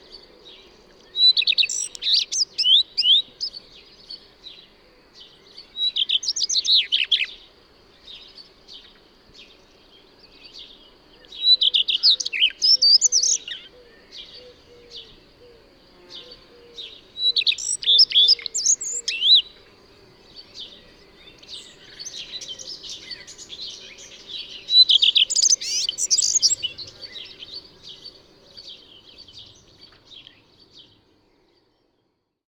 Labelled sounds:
Common Redstart (Phoenicurus phoenicurus)
- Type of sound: song